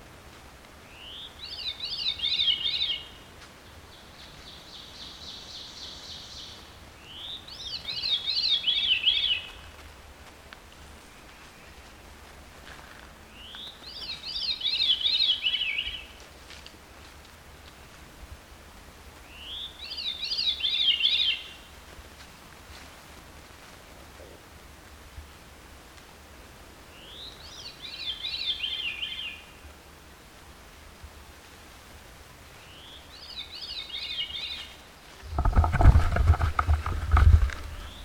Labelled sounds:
Veery (Catharus fuscescens)
- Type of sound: call